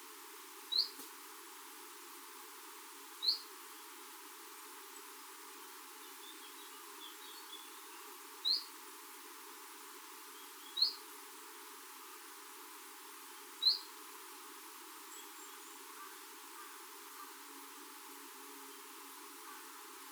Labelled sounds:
Common Chiffchaff (Phylloscopus collybita)
- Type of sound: call